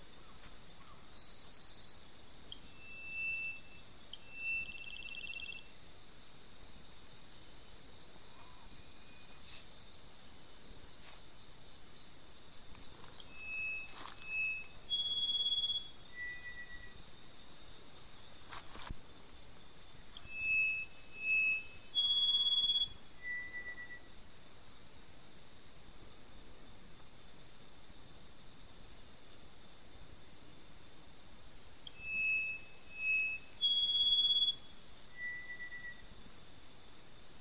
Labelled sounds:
Rufous-throated Solitaire (Myadestes genibarbis)
- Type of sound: song